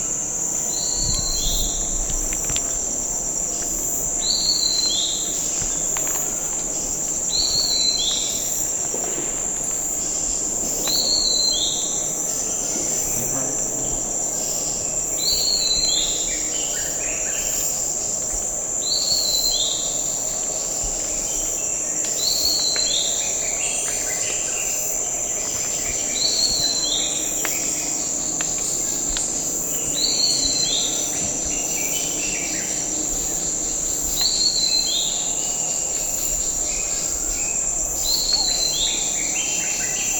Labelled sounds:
Grey-headed Canary-flycatcher (Culicicapa ceylonensis)
- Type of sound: song